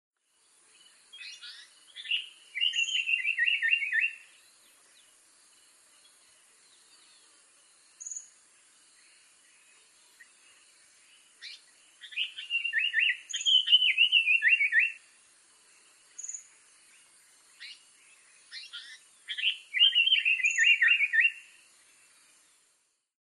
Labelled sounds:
African Paradise Flycatcher (Terpsiphone viridis)
- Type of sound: song
- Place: Cheetah Inn area, Hoedspruit, Limpopo, South Africa
- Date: 2013-02-11 08:00